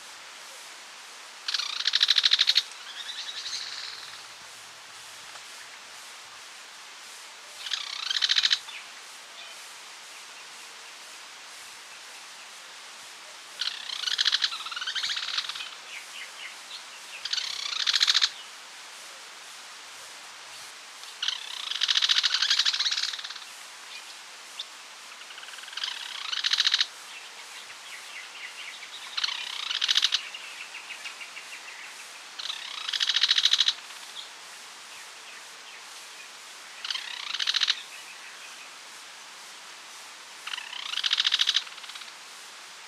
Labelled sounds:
Yellow-chinned Spinetail (Certhiaxis cinnamomeus)